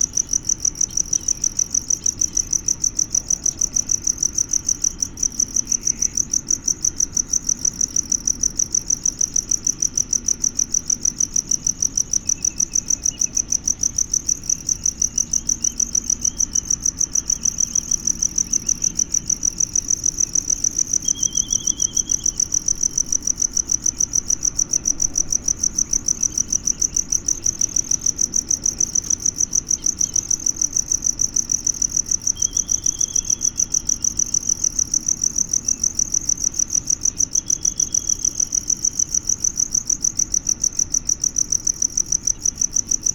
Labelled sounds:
Indian House Cricket (Gryllodes sigillatus)